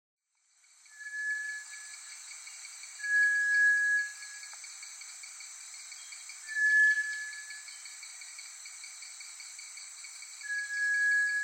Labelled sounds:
Cinereous Tinamou (Crypturellus cinereus)
- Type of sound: song
- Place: Piste forestière de Trou Poisson - Iracoubo, French Guiana
- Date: 2010-06-09 18:30